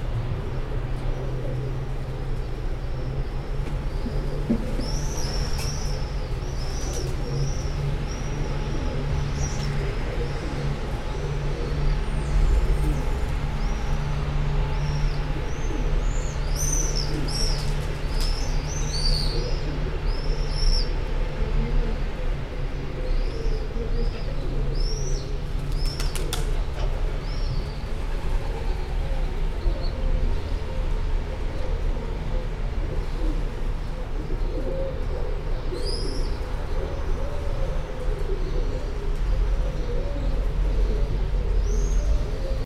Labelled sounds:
Common Swift (Apus apus)
- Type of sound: flight call